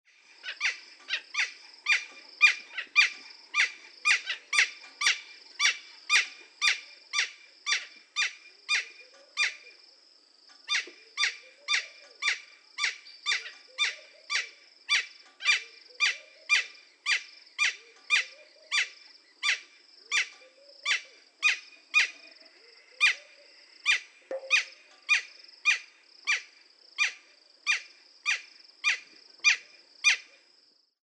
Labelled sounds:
Giant Kingfisher (Megaceryle maxima)
- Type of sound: call
- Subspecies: maxima
- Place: Letaba area, Kruger National Park, Limpopo, South Africa
- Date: 2013-02-10 08:00